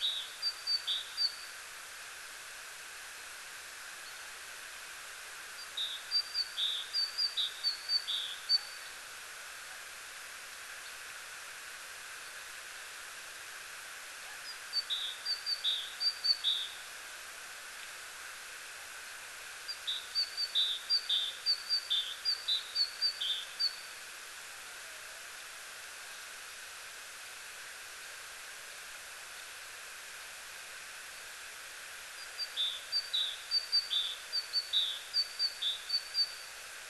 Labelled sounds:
Great Tit (Parus major)